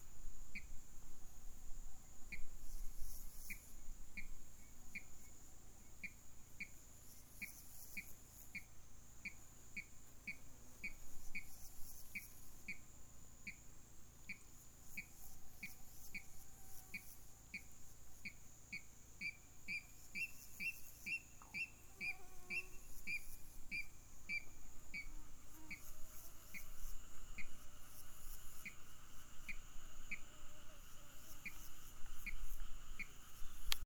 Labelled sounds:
Brown-cheeked Rail (Rallus indicus)
- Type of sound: song